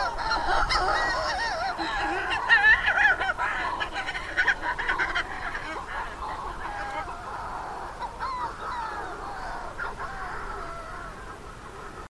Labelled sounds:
Manx Shearwater (Puffinus puffinus)